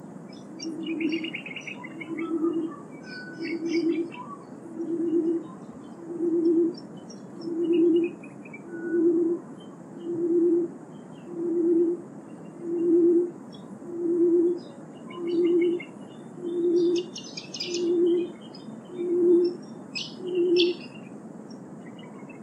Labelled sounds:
Chestnut-backed Buttonquail (Turnix castanotus)
- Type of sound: call
- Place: Sorby Hill, NE of Kununurra, Australia
- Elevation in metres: 30
- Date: 2018-02-21 08:55
- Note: Calling from grassy woodland on stony slope at known site. Typical calls of species according to George Swann of Kimberley Birdwatching, although he said they can sound much more intense. Vibrato-like, rising notes. Recorded with iPhone 5s, so not ideal. Recording significantly modified, with low calls amplified in Audacity, and higher frequencies reduced